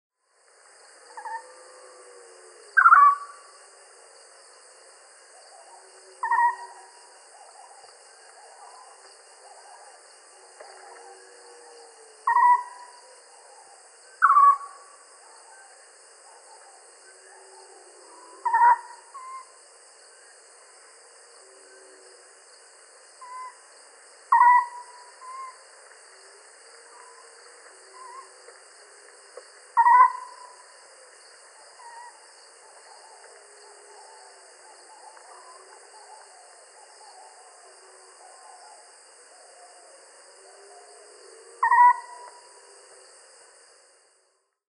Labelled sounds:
African Scops Owl (Otus senegalensis)
- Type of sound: song
- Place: Janjanbureh, Janjanbureh, Central River, Gambia
- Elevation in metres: 10
- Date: 2018-06-23 19:30